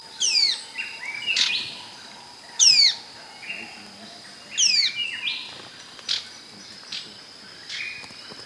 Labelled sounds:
Grey-breasted Wood Wren (Henicorhina leucophrys)
- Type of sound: call
- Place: Palmichal area, Carabobo, Venezuela
- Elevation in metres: 600
- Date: 2000-08-13 09:00
- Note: ID certainty 100%. (Archiv. tape 116 side A track 28 seq. A)